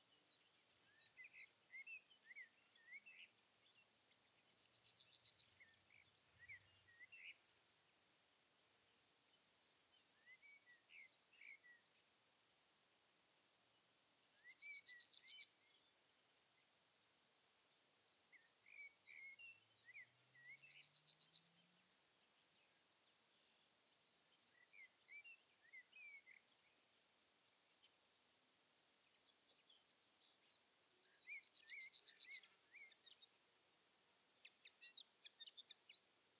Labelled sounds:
Yellowhammer (Emberiza citrinella)
- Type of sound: song
- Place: Hasnon, Nord, Hauts-de-France, France
- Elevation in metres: 20
- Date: 2020-04-11 09:00